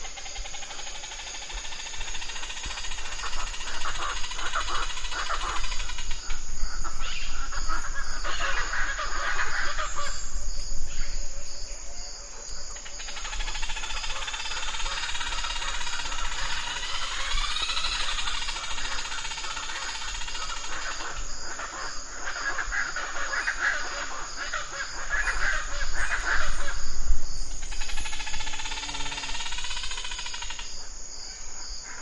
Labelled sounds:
Peruvian Recurvebill (Syndactyla ucayalae)
- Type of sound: song